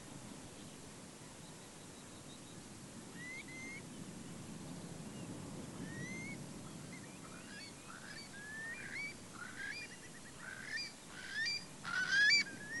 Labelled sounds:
Eurasian Curlew (Numenius arquata)
- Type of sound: nocturnal flight call
- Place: Tacumshin Lake (East End), County Wexford, Ireland
- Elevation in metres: 0
- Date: 2022-04-26 02:00